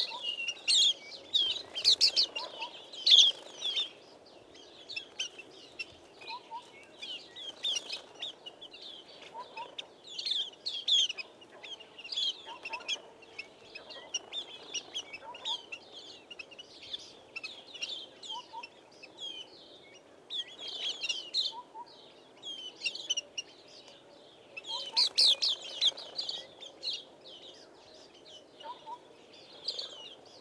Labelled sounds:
Cape White-eye (Zosterops virens)
- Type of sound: call